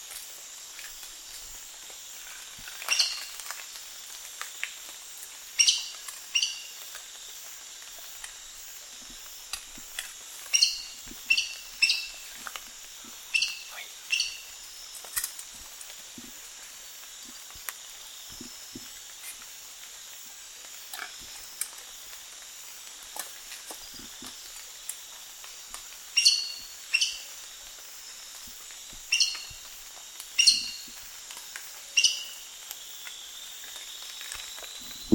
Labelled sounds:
Black-necked Aracari (Pteroglossus aracari)
- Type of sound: song